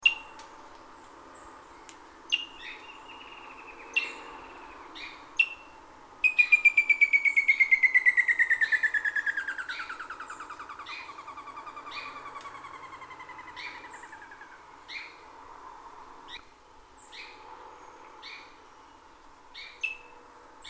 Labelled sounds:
Slaty Bristlefront (Merulaxis ater)
- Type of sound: song
- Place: Santos, São Paulo, Brazil
- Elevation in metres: 100
- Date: 2015-01-13 07:30